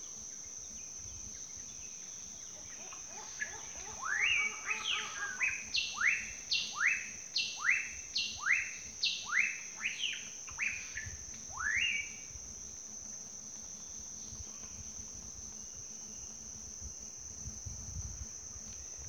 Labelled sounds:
Melodious Blackbird (Dives dives)
- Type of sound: song